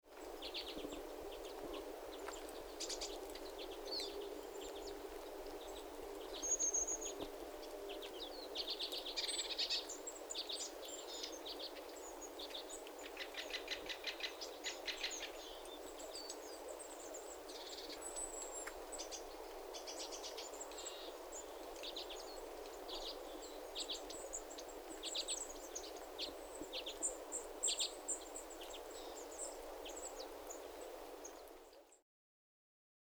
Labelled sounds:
Common Redpoll (Acanthis flammea)
- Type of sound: call, flight call
- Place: Gmina Lipowiec Kościelny, mławski, mazowieckie, Poland
- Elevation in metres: 140
- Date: 2017-01-28 11:30
- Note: Feeding birds